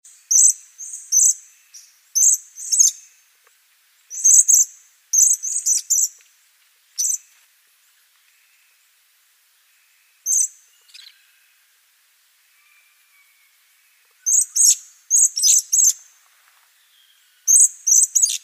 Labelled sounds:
Yellow-billed Lorikeet (Neopsittacus musschenbroekii)
- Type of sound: call
- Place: Baliem Valley, Indonesia
- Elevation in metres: 3400
- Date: 2009-07-26